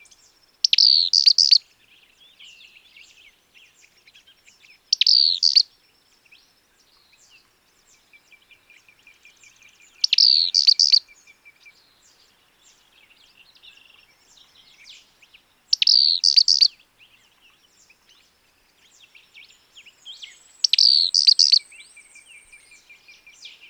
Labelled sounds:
Yellow-billed Tit-Tyrant (Anairetes flavirostris)
- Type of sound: dawn song